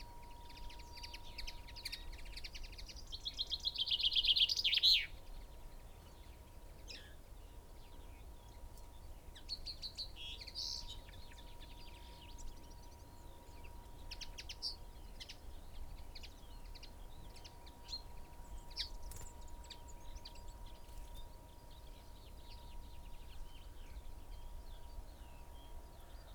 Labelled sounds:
Common Chaffinch (Fringilla coelebs)
- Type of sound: song